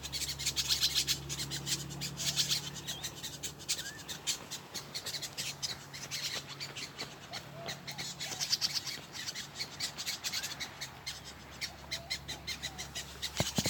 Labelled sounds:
Brown Honeyeater (Lichmera indistincta)
- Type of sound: song